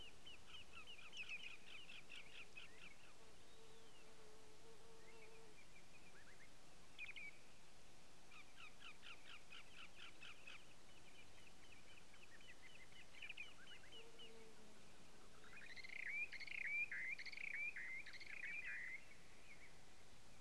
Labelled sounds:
Short-billed Dowitcher (Limnodromus griseus)
- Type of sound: call, flight call, song
- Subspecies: caurinus
- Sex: female, male
- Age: adult
- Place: Crag Lake, Tagish, Yukon, Canada
- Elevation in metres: 800
- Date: 2022-06-02 10:30
- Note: Flight call, then alternate breeding ground calls of both members of pair, song at end. Known breeding site